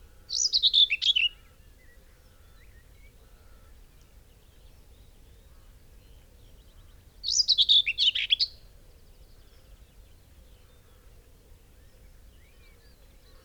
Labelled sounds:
Common Whitethroat (Curruca communis)
- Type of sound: song